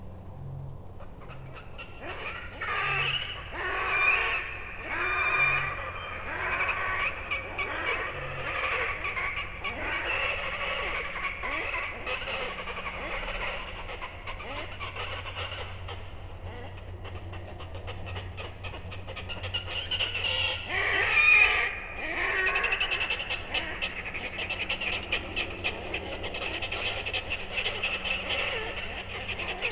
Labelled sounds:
Red-necked Grebe (Podiceps grisegena)
- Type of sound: song
- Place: Myran, Almunge, Uppland, Sweden
- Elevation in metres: 40
- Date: 2022-05-03 21:54